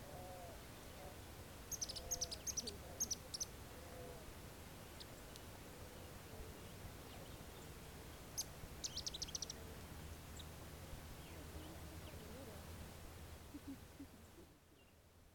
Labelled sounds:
White-bellied Tyrannulet (Serpophaga munda)